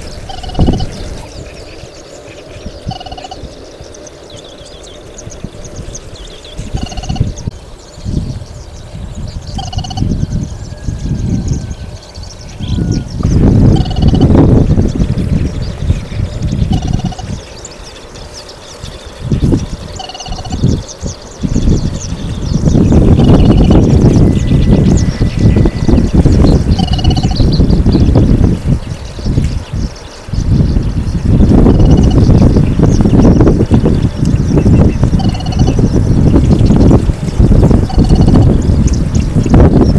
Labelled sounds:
Band-bellied Crake (Zapornia paykullii)
- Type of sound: song